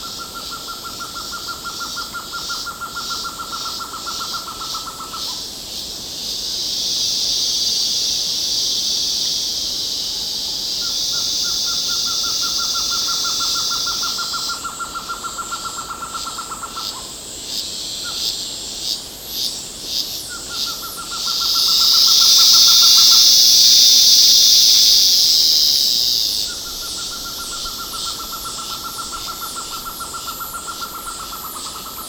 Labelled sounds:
White-tailed Trogon (Trogon chionurus)
- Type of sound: song